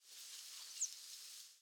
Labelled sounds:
Eastern Yellow Wagtail (Motacilla tschutschensis)
- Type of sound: call, flight call
- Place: Arrondissement de Rochefort (near Marennes-Hiers-Brouage), Charente-Maritime, Nouvelle-Aquitaine, France
- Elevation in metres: 0
- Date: 2022-01-22 12:00